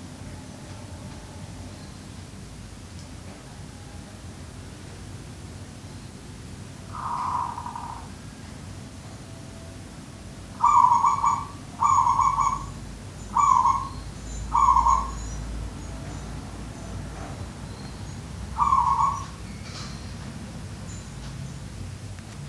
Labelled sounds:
Zebra Dove (Geopelia striata)